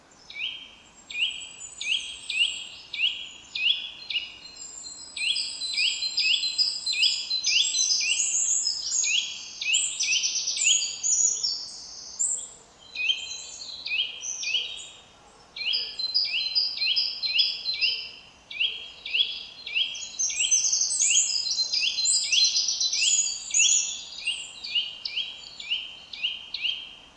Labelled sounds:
Eurasian Nuthatch (Sitta europaea)
- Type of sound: call
- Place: Parque do Bom Jesus (near Braga), Braga, Braga, Portugal
- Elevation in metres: 400
- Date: 2024-03-19 09:23